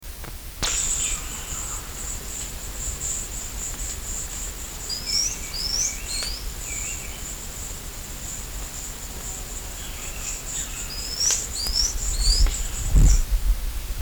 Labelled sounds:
Hook-billed Hermit (Glaucis dohrnii)
- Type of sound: call
- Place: Bahia; Fazenda Veracruz Reserve, near Una, Brazil
- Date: 2004-02-04
- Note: Previously published on AVoCet as AV8051. Certainty: 100%. ID determined by: not specifically indicated; recordist normally sees birds recorded and indicates if any question; matches knowns. GPS: estimate from Google Earth. could be song